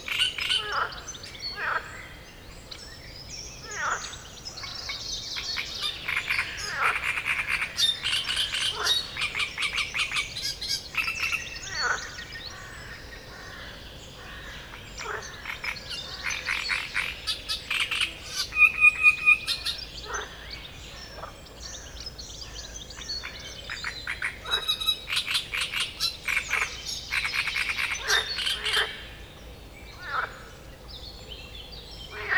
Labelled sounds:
Great Reed Warbler (Acrocephalus arundinaceus)
- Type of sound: song